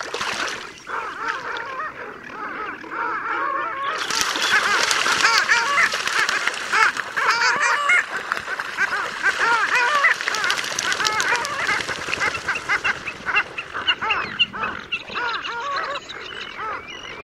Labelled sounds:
Long-tailed Duck (Clangula hyemalis)
- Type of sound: song